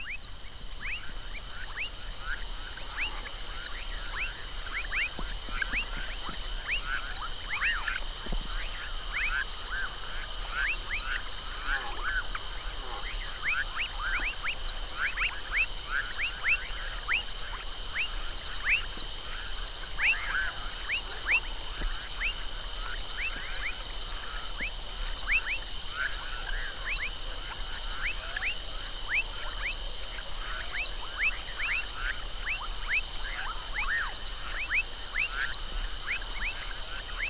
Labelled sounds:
White-tailed Nightjar (Hydropsalis cayennensis)
- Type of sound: song
- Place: Guataparo area, Carabobo, Venezuela
- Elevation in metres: 500
- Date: 1995-05-13 19:00
- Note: ID certainty 100%. (Archiv. tape 17 side B track 22 seq. B)